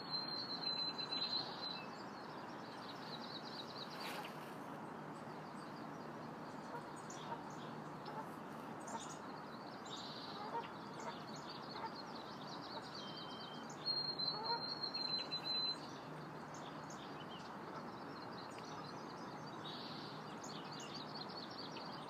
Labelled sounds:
White-throated Sparrow (Zonotrichia albicollis)
- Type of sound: song